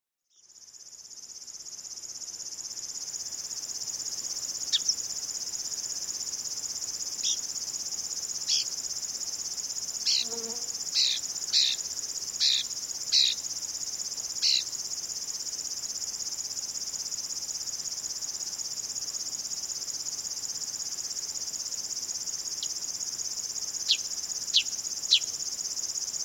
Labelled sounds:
Marsh Warbler (Acrocephalus palustris)
- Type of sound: song
- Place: Gålö, Stockholm County, Sweden
- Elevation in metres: 10
- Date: 2014-06-18 00:42